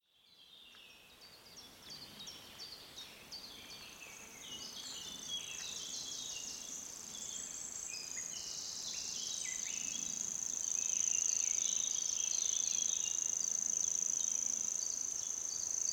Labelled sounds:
Common Grasshopper Warbler (Locustella naevia)
- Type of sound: song
- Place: Naturpark Stromberg-Heuchelberg, Baden-Württemberg, Germany
- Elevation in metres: 300
- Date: 2016-05-09 11:40
- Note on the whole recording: Clearing between coniferous and deciduous forest